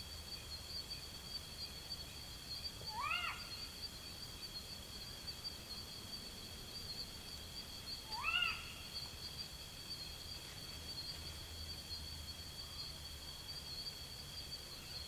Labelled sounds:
Arabian Scops Owl (Otus pamelae)
- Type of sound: call